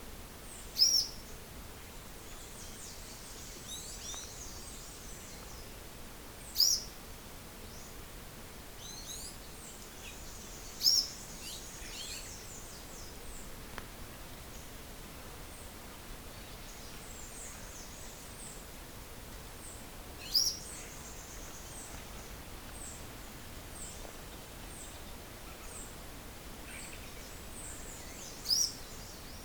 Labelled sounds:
Violaceous Euphonia (Euphonia violacea)
- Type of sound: call
- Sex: male
- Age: adult
- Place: Estreito, Maranhão Fazenda Monte pio, Brazil
- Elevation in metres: 240
- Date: 2023-07-09 11:39
- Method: in the hand